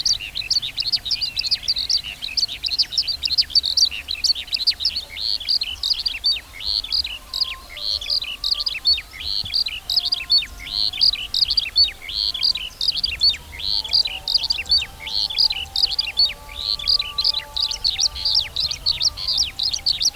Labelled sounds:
Oriental Skylark (Alauda gulgula)
- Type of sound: song
- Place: Tha Ruea, Pak Phli District, Nakhon Nayok, Thailand
- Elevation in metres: 0
- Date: 2018-05-05 14:30